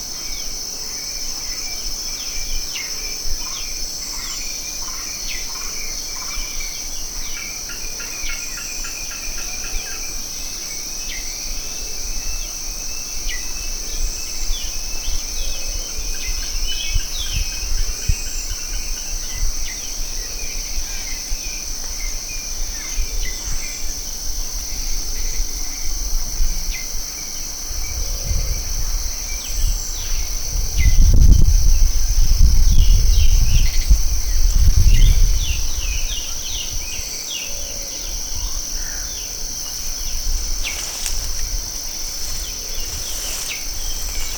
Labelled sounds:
Cockerell's Fantail (Rhipidura cockerelli)
- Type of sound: call